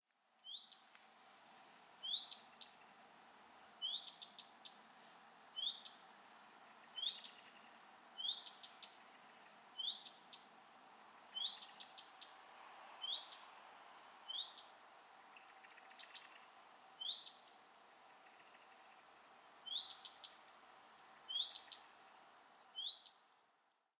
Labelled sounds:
Common Redstart (Phoenicurus phoenicurus)
- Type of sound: call
- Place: Panazol, Haute-Vienne, Nouvelle-Aquitaine, France
- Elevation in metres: 300
- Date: 2021-04-15 21:01